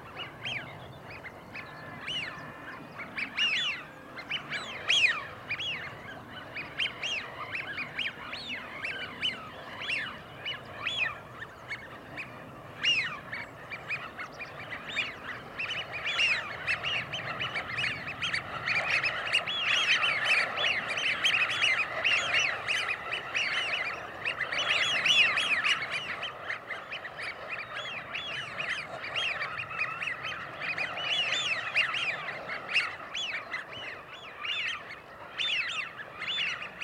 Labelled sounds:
Eurasian Wigeon (Mareca penelope)
- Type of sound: call